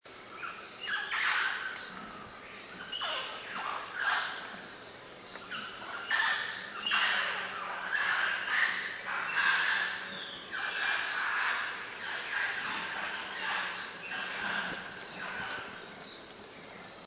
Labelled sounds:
Kawall's Amazon (Amazona kawalli)
- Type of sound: flight call
- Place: Novo Progresso, Pará, Brazil
- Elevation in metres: 100
- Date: 2008-07-24 07:00
- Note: land forest/varzea